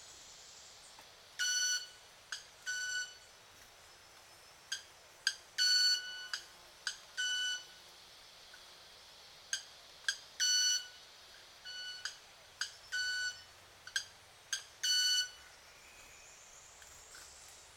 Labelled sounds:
Club-winged Manakin (Machaeropterus deliciosus)
- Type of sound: song